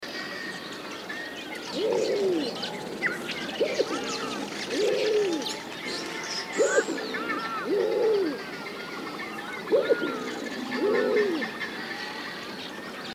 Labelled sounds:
Speckled Pigeon (Columba guinea)
- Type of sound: call
- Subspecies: phaeonota
- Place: Wakkerstroom Marsh, Pixley Ka Seme Local Municipality, Eastvaal District Council, Mpumalanga, South Africa
- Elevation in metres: 1800
- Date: 2019-11-05 05:49